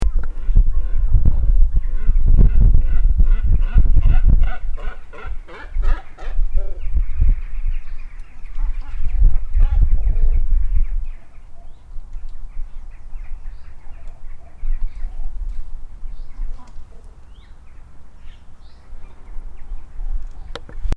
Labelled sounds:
Great Cormorant (Phalacrocorax carbo)
- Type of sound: call
- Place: Great Britain (near Egleton), Rutland, England, United Kingdom
- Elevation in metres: 90
- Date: 2019-04-03 14:30